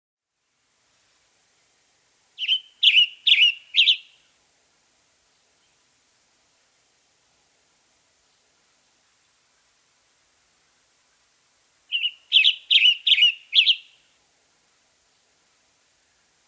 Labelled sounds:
Western Tanager (Piranga ludoviciana)
- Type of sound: song
- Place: Ellis Rd, Amador County, California, United States
- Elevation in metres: 1900
- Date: 2022-05-18 08:04